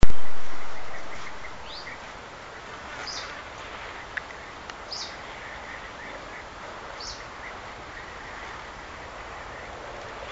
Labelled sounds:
Greenish Warbler (Phylloscopus trochiloides)
- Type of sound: song
- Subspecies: viridanus
- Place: Stemasy, Russian Federation
- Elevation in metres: 110
- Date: 2012-07-23